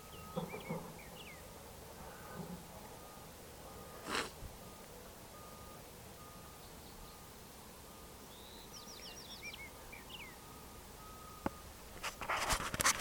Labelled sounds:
Bewick's Wren (Thryomanes bewickii)
- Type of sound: song